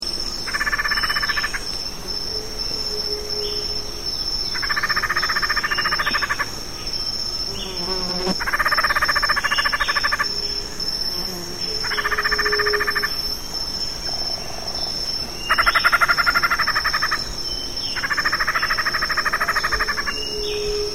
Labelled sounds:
Bolivian Slaty Antshrike (Thamnophilus sticturus)
- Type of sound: alarm call
- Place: Guus Knijnenburg's Farm, Santa Cruz, Bolivia
- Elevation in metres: 275
- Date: 1994-02-14 7:00